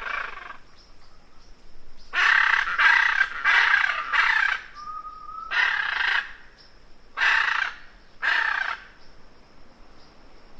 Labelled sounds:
Hyacinth Macaw (Anodorhynchus hyacinthinus)
- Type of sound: call